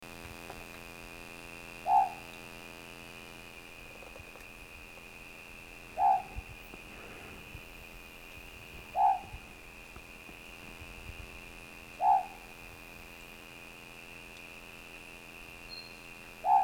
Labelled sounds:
Long-whiskered Owlet (Xenoglaux loweryi)
- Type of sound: song
- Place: Abra Patricia 900 m. Owlet trail, Peru
- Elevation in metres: 2900
- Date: 2011-11-08